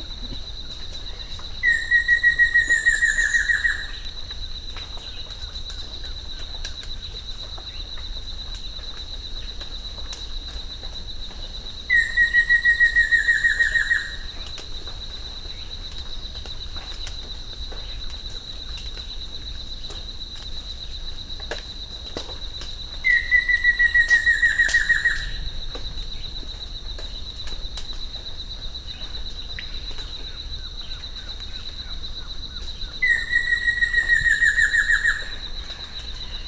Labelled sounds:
Mayan Antthrush (Formicarius moniliger)
- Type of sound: song